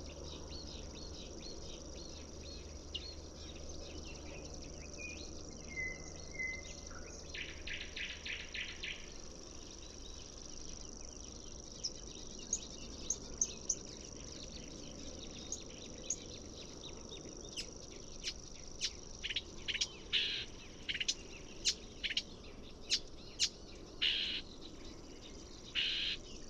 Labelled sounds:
Marsh Warbler (Acrocephalus palustris)